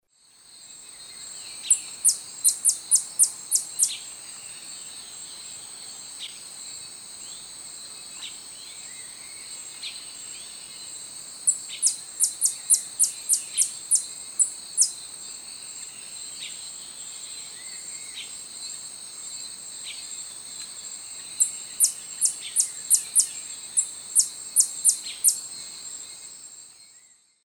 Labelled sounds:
Purple-chested Hummingbird (Polyerata rosenbergi)
- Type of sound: song at lek
- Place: Esmeraldas: Playa de Oro, village and vicinity, Río Santiago, Ecuador
- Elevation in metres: 60
- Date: 1997-03-04